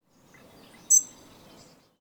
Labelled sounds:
European Robin (Erithacus rubecula)
- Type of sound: call
- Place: Cordes-sur-Ciel, Tarn, Occitanie, France
- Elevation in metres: 180
- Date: 2016-10-09 11:30
- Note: Same bird as XC350918